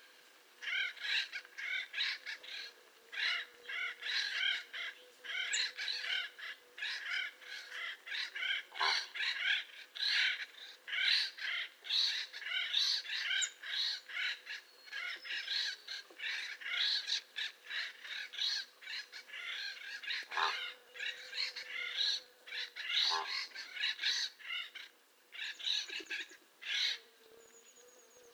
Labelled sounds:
Acorn Woodpecker (Melanerpes formicivorus)
- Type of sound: call